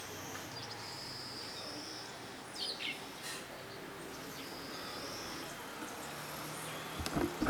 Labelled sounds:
Village Weaver (Ploceus cucullatus)
- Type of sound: song
- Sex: male
- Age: adult
- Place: Bertoua, christianna hotel, Cameroon
- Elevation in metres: 650
- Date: 2019-03-18 06:30
- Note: Male seen in front of the hotel. Recording distance was just 8 meters